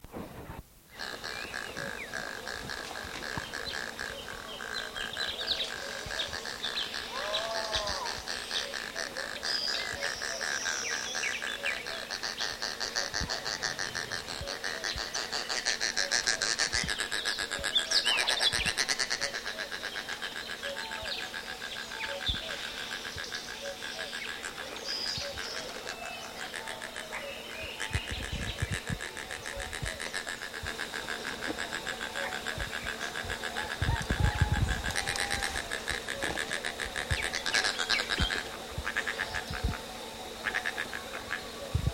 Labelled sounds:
Double-toothed Barbet (Lybius bidentatus)
- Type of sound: song
- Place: Meiganga, Cameroon
- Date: 1999-03-02